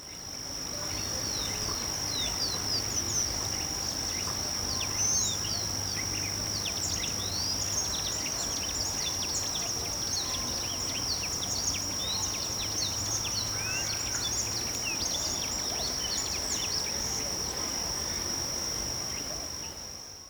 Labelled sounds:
Western Citril (Crithagra frontalis)
- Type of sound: song
- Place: Mbale, Eastern Region, Uganda
- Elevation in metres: 1200
- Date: 2013-09-22 18:00